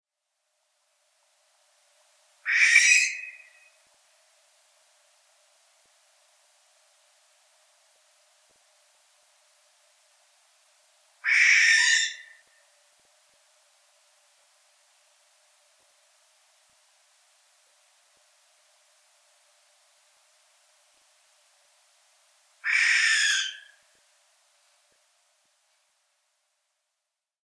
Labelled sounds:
Western Barn Owl (Tyto alba)
- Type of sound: call
- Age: adult
- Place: Ditsobotla Local Municipality, Ngaka Modiri Molema, North West, South Africa
- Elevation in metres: 1500
- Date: 2020-08-21 05:00
- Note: Calling from perch in thick stand of Bluegum trees